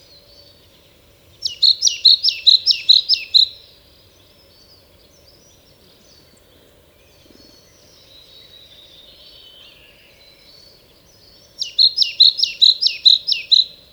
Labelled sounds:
European Pied Flycatcher (Ficedula hypoleuca)
- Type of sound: song